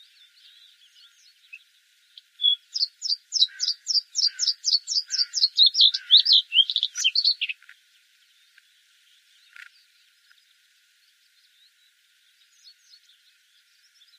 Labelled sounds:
Bluethroat (Luscinia svecica)
- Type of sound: song